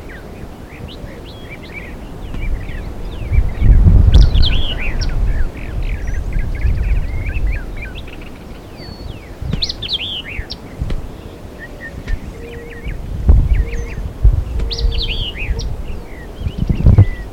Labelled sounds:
White-eyed Vireo (Vireo griseus)
- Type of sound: song